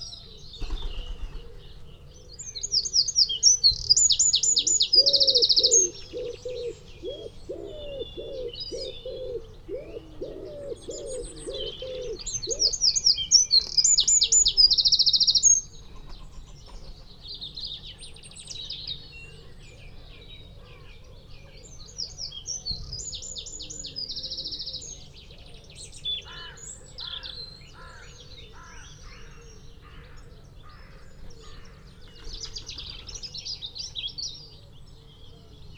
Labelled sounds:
Eurasian Wren (Troglodytes troglodytes)
- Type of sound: song